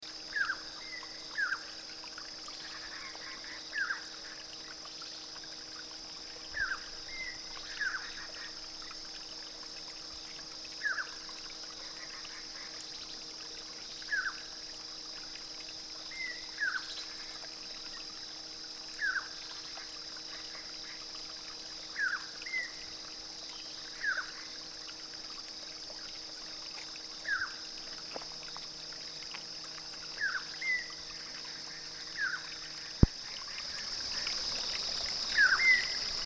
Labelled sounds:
Grey-sided Scimitar Babbler (Erythrogenys swinhoei)
- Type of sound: call, duet
- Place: Huang Sha, (near He Cun, Wuyuan) Jiangxi, China
- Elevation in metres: 190
- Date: 2010-10-03 09:00
- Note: This is Grey-sided Scimitar Babbler Pomatorhinus swinhoei ... Formerly considered a subspecies of Pomatorhinus erythrocnemis and sometimes Pomatorhinus erythrogenys